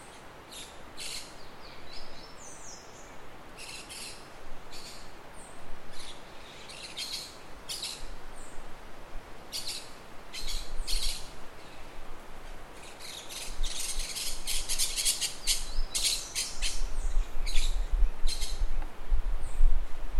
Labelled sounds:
Maroon-bellied Parakeet (Pyrrhura frontalis)
- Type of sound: call
- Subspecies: frontalis
- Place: Serra dos Órgãos National Park - RJ, Brazil
- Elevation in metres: 1400
- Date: 2016-01-07 09:00